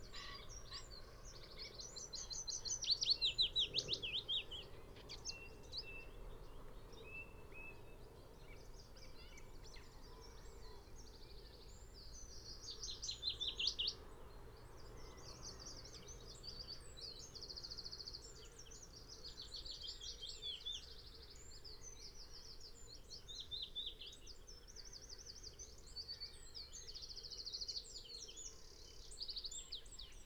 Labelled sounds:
Willow Warbler (Phylloscopus trochilus)
- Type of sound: song
- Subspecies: trochilus
- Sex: male
- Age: adult
- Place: Ryedale District, (near West Lutton), North Yorkshire, England, United Kingdom
- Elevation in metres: 100
- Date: 2022-04-15 06:27